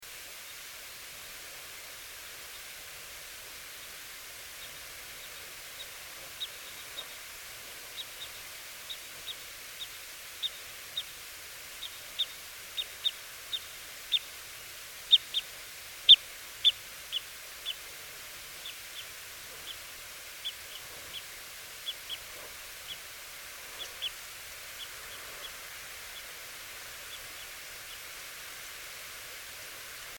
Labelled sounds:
Parrot Crossbill (Loxia pytyopsittacus)
- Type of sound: flight call
- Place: Byvallen, Söromåsen, Sweden
- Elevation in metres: 220
- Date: 2021-04-05 06:12